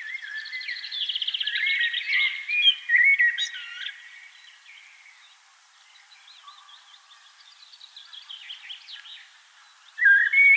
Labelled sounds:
Common Blackbird (Turdus merula)
- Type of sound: song